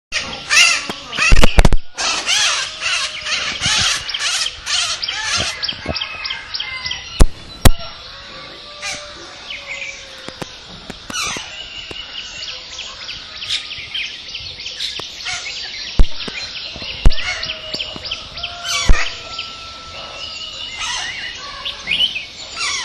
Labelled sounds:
Lord Derby's Parakeet (Psittacula derbiana)
- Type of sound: call
- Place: China-
- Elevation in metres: 950
- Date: 2013-06-01